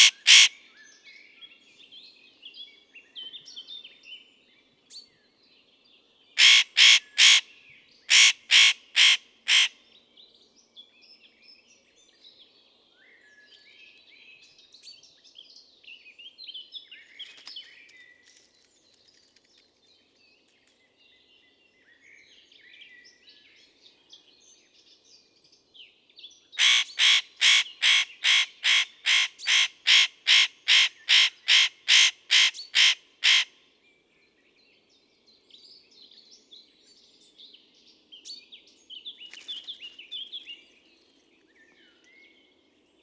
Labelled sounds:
Spotted Nutcracker (Nucifraga caryocatactes)
- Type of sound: call